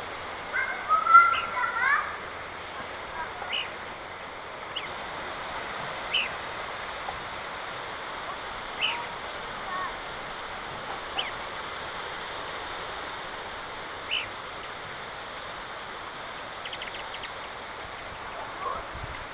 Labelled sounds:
Common Linnet (Linaria cannabina)